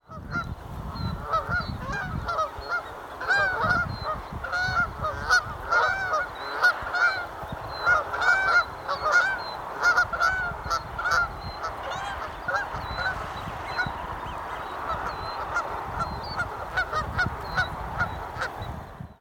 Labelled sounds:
Canada Goose (Branta canadensis)
- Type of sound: call
- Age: adult
- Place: S Cape May Meadows, Cape May Cty, New Jersey, United States
- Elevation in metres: 0
- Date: 2019-10-18 18:52
- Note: Natural vocalization of a flock of geese landing on the water near sunset. Windy